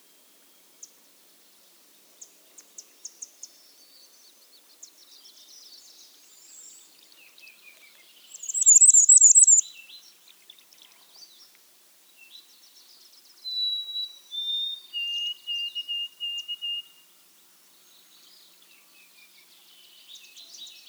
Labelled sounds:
Bay-breasted Warbler (Setophaga castanea)
- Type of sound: song